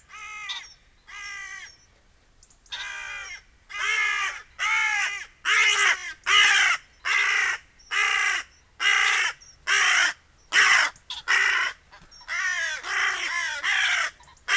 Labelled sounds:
Carrion Crow (Corvus corone)